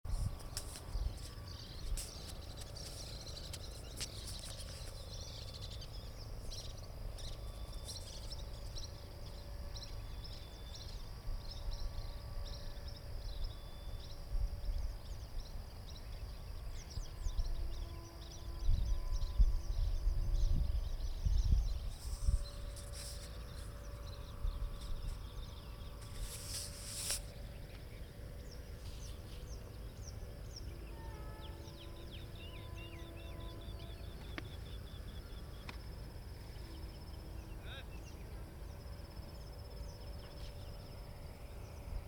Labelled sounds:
Pied Kingfisher (Ceryle rudis)
- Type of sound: alarm call, call, flight call
- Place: BTPS Tapti River, India
- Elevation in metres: 190
- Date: 2017-11-08